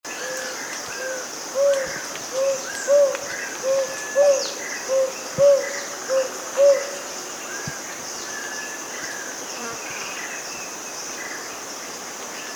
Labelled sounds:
Narina Trogon (Apaloderma narina)
- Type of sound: song
- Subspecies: constantia
- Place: Kalakpa Forest, Ghana
- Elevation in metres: 70
- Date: 2016-04-18